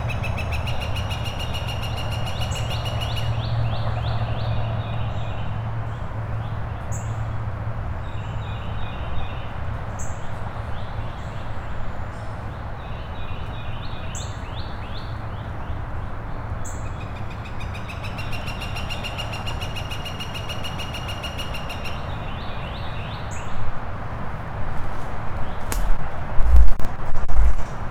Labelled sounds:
Northern Flicker (Colaptes auratus)
- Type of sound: song